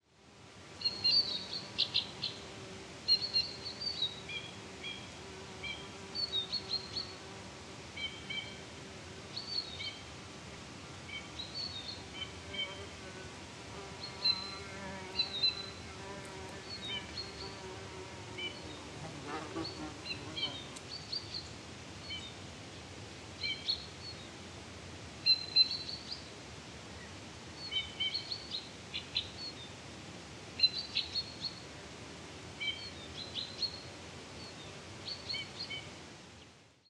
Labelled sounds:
Two-barred Crossbill (Loxia leucoptera)
- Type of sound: call, flight call
- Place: Kåddis, Umeå, Västerbottens län, Sweden
- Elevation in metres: 60
- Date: 2023-07-29 16:00
- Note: SNR 30dB (ISO/ITU)